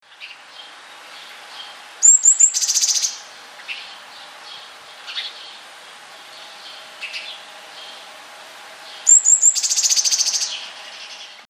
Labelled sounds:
Eurasian Blue Tit (Cyanistes caeruleus)
- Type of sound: call
- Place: Ravensburg (near Schlier), Tübingen, Baden-Wurttemberg, Germany
- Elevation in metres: 600
- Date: 2013-06-04 07:00